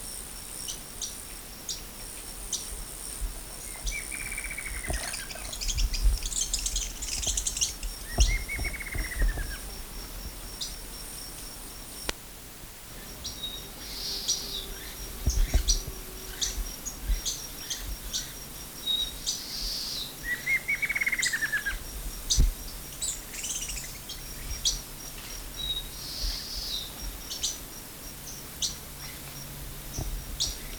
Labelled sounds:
Bahia Tyrannulet (Phylloscartes beckeri)
- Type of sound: call